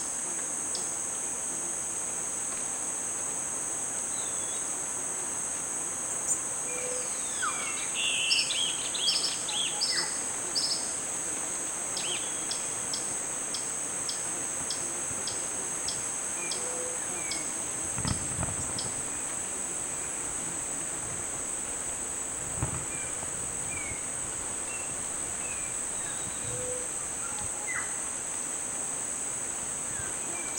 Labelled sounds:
Yellow-bellied Elaenia (Elaenia flavogaster)
- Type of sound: song